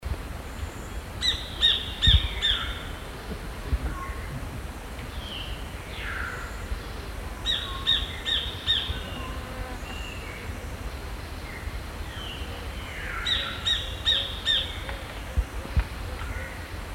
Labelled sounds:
Melanesian Kingfisher (Todiramphus tristrami)
- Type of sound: song
- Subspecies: alberti
- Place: Mt Austen, Guadalcanal, Solomon Islands
- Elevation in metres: 360
- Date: 2006-11-19 08:45
- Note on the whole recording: Tape ref. B 17-23, 33-37